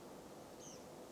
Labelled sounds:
Tree Pipit (Anthus trivialis)
- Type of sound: flight call, nocturnal flight call
- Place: Wijk bij Duurstede, Utrecht, Netherlands
- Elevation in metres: 4
- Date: 2020-04-11 4:43